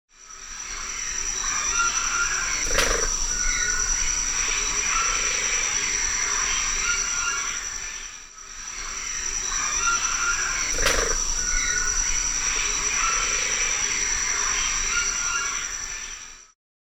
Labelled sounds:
Agami Heron (Agamia agami)
- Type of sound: call
- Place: Sucumbíos: 'La Selva Jungle Lodge', n bank Río Napo, Ecuador
- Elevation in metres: 250
- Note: Moore et al. 2013: Bird Sounds of Ecuador DVD Looped once and edited